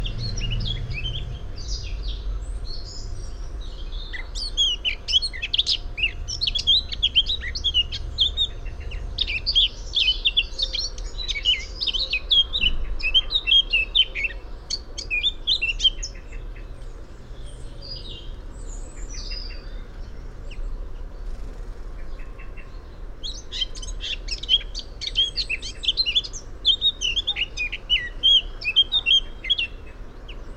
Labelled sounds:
Eurasian Blackcap (Sylvia atricapilla)
- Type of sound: song
- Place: Ireland (near Cobh), Cork, County Cork, Ireland
- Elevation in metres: 0
- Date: 2021-03-05 10:00